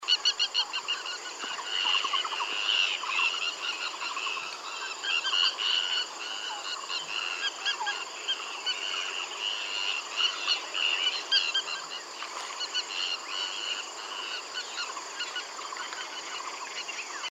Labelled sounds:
River Lapwing (Vanellus duvaucelii)
- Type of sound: call
- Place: Nameri area along the river, Assam, India
- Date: 2018-04-06 17:30